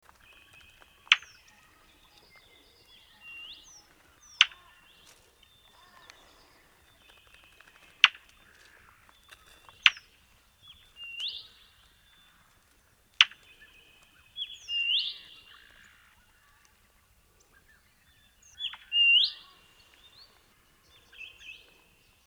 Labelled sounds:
Southern Scrub Robin (Drymodes brunneopygia)
- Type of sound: call
- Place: Gluepot, South Australia, Australia
- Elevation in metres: 70
- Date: 2016-01-16 07:00
- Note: Calls from a bird on the ground in fairly short, dense mallee. Songs from the individual in XC329817 audible in the background